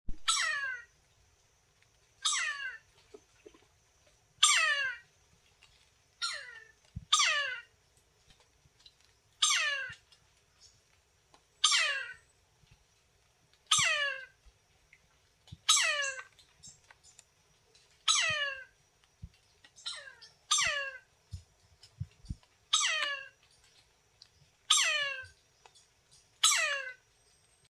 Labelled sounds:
Red-necked Woodpecker (Campephilus rubricollis)
- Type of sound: call, song
- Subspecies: olallae
- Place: Carajás National Park - Parauapebas - Pará - Brasíl, Brazil
- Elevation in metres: 564
- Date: 2017-04-21 14:30